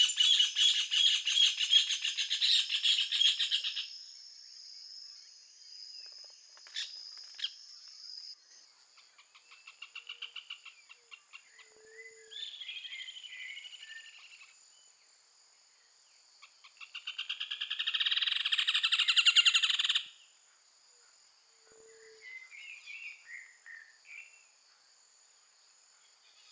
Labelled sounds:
Rufous Hornero (Furnarius rufus)